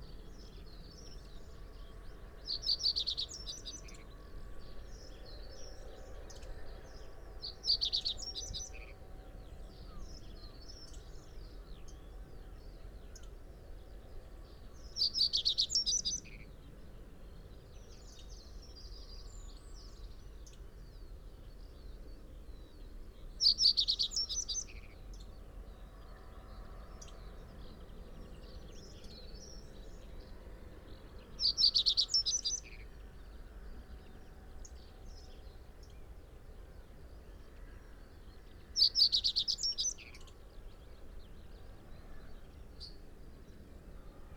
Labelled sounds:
Common Reed Bunting (Emberiza schoeniclus)
- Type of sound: song